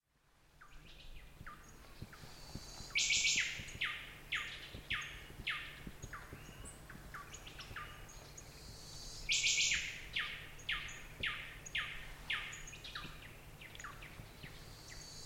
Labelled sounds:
Regent Whistler (Pachycephala schlegelii)
- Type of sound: song
- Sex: male
- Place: Tari Gap, above 'Ambua Lodge', Southern Highlands, Papua New Guinea
- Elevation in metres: 2700
- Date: 2017-08-05 11:00
- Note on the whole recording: Several males in close proximity in forest alongside road below gap; singing and some chasing